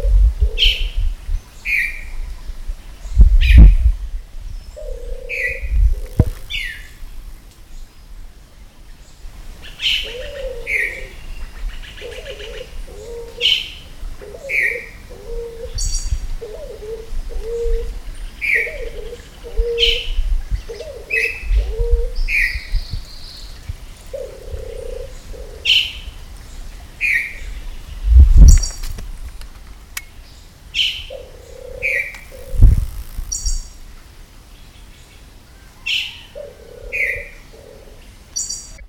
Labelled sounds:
Red-legged Thrush (Turdus plumbeus)
- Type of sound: song